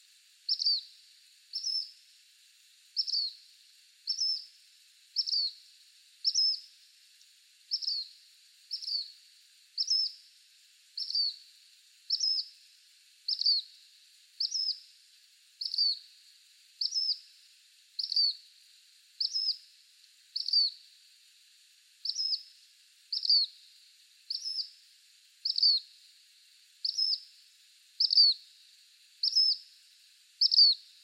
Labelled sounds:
Black Phoebe (Sayornis nigricans)
- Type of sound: dawn song